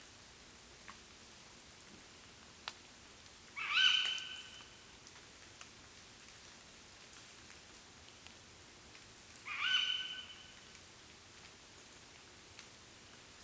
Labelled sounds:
Tawny Owl (Strix aluco)